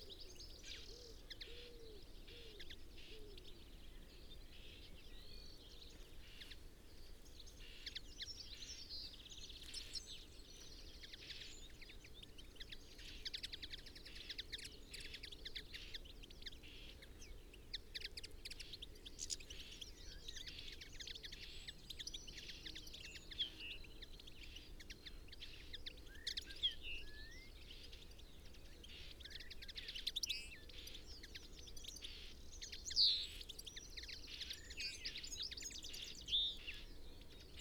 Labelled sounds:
European Goldfinch (Carduelis carduelis)